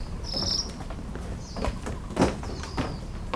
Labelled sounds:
Ryukyu Minivet (Pericrocotus tegimae)
- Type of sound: call
- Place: Shilin District (near Taipei), Taipei City, Taiwan
- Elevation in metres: 300
- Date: 2023-01-14 09:39